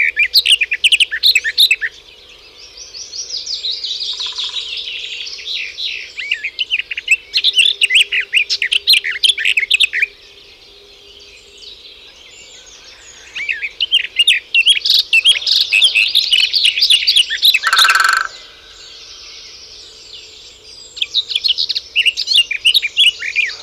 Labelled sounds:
Garden Warbler (Sylvia borin)
- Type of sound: song